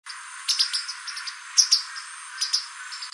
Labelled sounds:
White Wagtail (Motacilla alba)
- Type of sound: flight call
- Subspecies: alba
- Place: Wang River, Russada bridge, Thailand
- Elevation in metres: 240
- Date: 2017-09-27 17:00